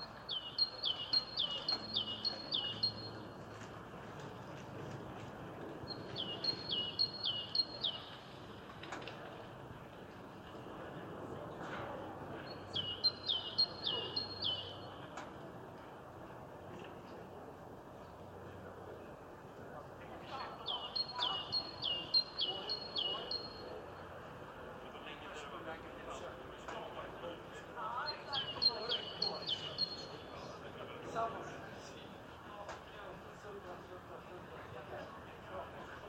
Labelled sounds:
Great Tit (Parus major)
- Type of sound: song